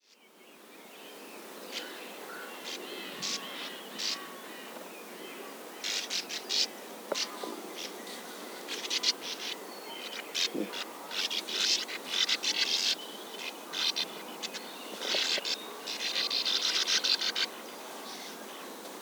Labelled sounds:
Sand Martin (Riparia riparia)
- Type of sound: call
- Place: King's Lynn and West Norfolk District (near Leziate), Norfolk, England, United Kingdom
- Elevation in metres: 20
- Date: 2023-04-04 08:30
- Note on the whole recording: 16 birds busy at nest holes in a sand mound, there was a lot of activity with two birds observed in a fight, tumbling down the slope, followed by at 1.57 a close pass from a female Sparrowhawk which nearly took one of the birds out, heard by the sudden change on the recording, plus the faint alarm calls as the birds grouped together to keep an eye on the predator